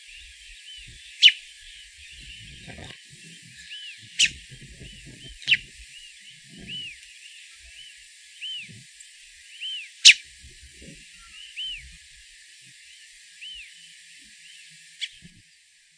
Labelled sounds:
Long-tailed Meadowlark (Leistes loyca)
- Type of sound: call
- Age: adult
- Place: Lago Puelo National Park, Cushamen, Chubut, Argentina
- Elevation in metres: 200
- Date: 2000-02-06 07:00
- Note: Calls of up to three adult nesting meadowlarks found in Rosa sp. shrubs